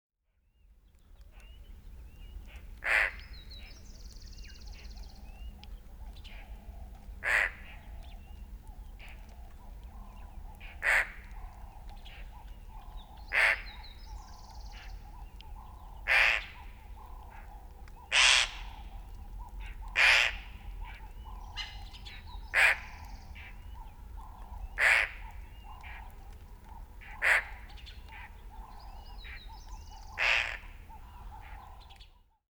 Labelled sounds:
Lilac-breasted Roller (Coracias caudatus)
- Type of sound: call
- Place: Northern Tuli Game Reserve, Botswana
- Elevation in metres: 550
- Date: 2023-09-09 09:00